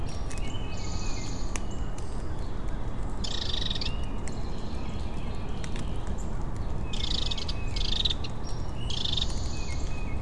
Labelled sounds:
Winter Wren (Troglodytes hiemalis)
- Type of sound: call, song
- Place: Asheville, Buncombe County, North Carolina, United States
- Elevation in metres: 750
- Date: 2021-02-15 07:00
- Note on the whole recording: Recording from mini sound meter 4 Wildlife Acoustics